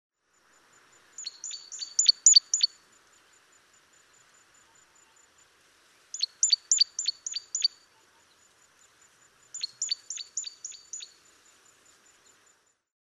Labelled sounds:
Tawny-flanked Prinia (Prinia subflava)
- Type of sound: song
- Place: Kurisa Moya, Tzaneen, Limpopo, South Africa
- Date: 2013-02-05 17:00